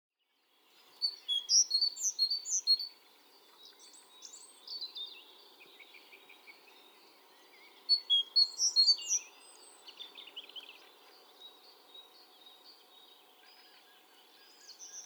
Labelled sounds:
Great Tit (Parus major)
- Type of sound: song
- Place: Stange, Hedmark, Norway
- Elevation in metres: 150
- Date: 2020-04-20 08:28